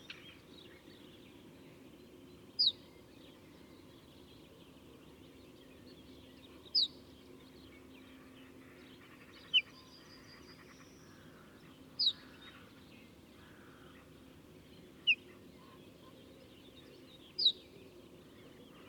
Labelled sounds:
Ortolan Bunting (Emberiza hortulana)